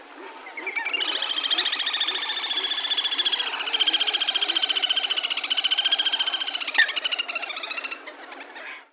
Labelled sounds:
Little Grebe (Tachybaptus ruficollis)
- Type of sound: call
- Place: La Puebla del Río, Sevilla, Andalucía, Spain
- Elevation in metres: 20
- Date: 2016-02-04 22:00
- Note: Recorded in a big, shallow lake, with plenty of shore vegetation